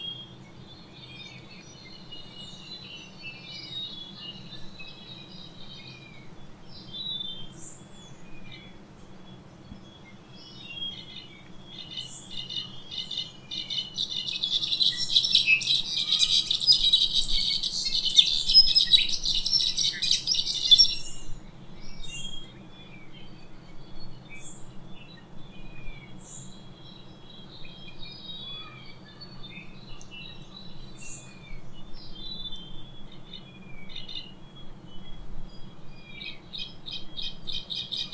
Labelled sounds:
Brown-backed Solitaire (Myadestes occidentalis)
- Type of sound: song